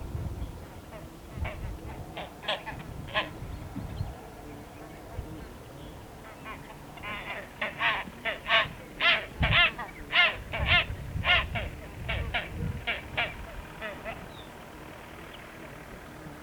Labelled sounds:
Great Crested Grebe (Podiceps cristatus)
- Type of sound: call
- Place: Bouça Cova (near Vila Franca das Naves), Pinhel, Guarda, Portugal
- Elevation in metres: 550
- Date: 2021-01-13 13:00